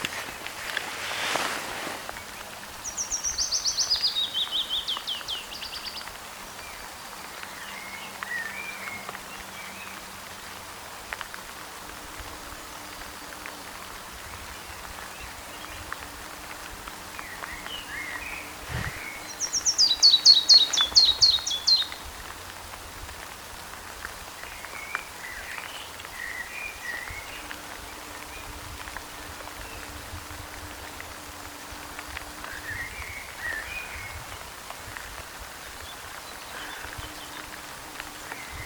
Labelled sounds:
Willow Warbler (Phylloscopus trochilus)